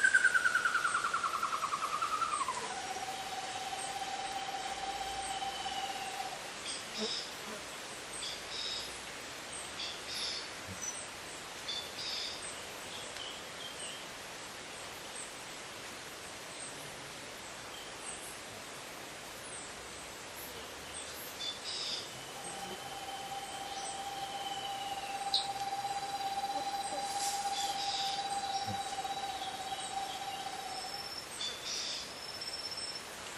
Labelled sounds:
Slaty Bristlefront (Merulaxis ater)